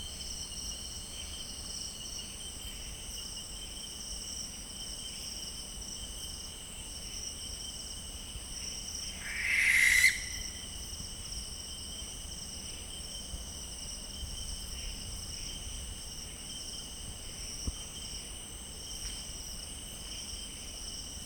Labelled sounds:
Western Barn Owl (Tyto alba)
- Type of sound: call